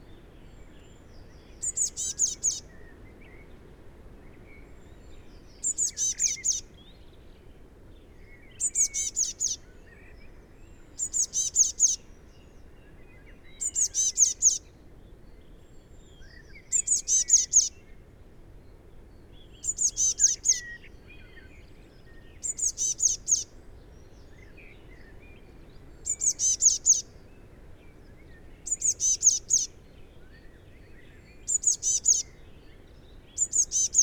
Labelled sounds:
Eurasian Blue Tit (Cyanistes caeruleus)
- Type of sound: song